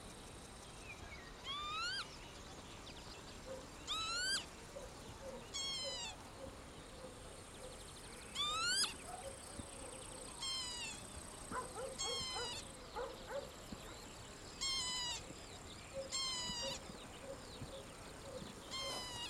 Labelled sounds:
Northern Lapwing (Vanellus vanellus)
- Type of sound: flight call